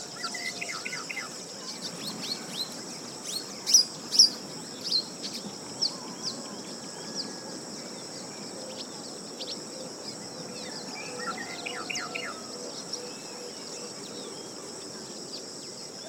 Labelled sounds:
Lesser Swamp Warbler (Acrocephalus gracilirostris)
- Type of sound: song